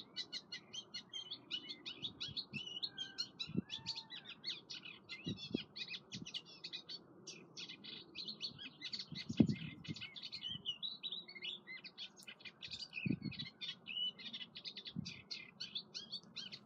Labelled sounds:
Eurasian Reed Warbler (Acrocephalus scirpaceus)
- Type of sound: song